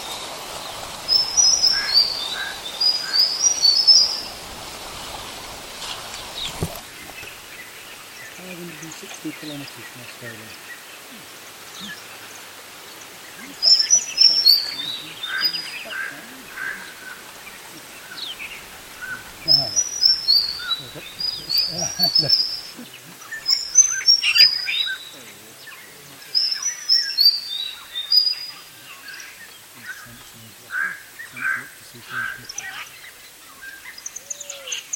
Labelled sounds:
Arafura Fantail (Rhipidura dryas)
- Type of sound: song
- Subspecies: elegantula
- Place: Leti Moa Lakor, Maluku Barat Daya, Maluku, Indonesia
- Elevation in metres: 90
- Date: 2014-10-14 09:00